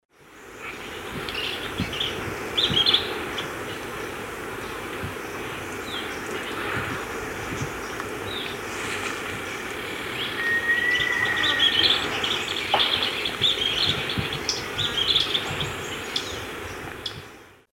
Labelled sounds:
Sooty-headed Tyrannulet (Phyllomyias griseiceps)
- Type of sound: call, song
- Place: Morona-Santiago: Macas-General Proaño road, Ecuador
- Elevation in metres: 1280
- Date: 1997-03-16 14:30